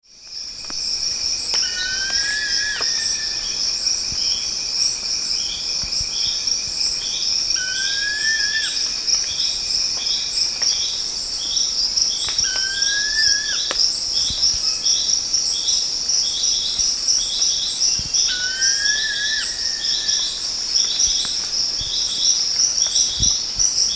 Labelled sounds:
Rufous-tailed Flatbill (Ramphotrigon ruficauda)
- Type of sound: song?
- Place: Amazon Manu Lodge, Madre de Dios, Peru
- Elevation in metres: 260
- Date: 2011-10-11 6:42